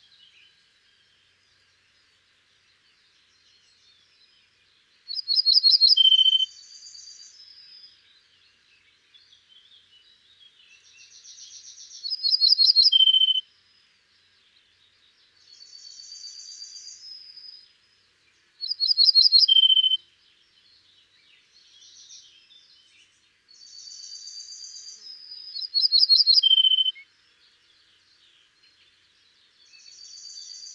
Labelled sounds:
Ortolan Bunting (Emberiza hortulana)
- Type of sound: song